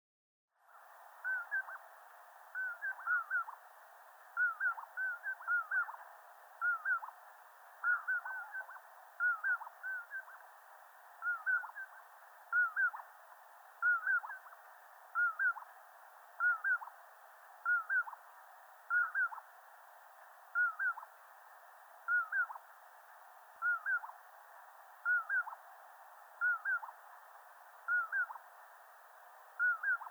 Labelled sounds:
Common Poorwill (Phalaenoptilus nuttallii)
- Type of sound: song
- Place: Davis Mountains State Park, Jeff Davis Co, Texas, United States
- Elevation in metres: 1500
- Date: 2012-04-04 20:53